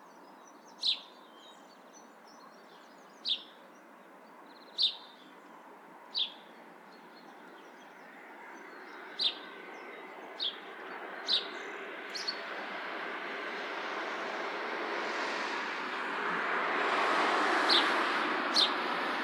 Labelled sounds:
House Sparrow (Passer domesticus)
- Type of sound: call